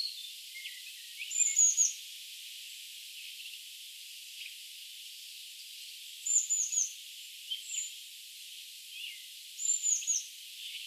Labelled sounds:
Eurasian Blue Tit (Cyanistes caeruleus)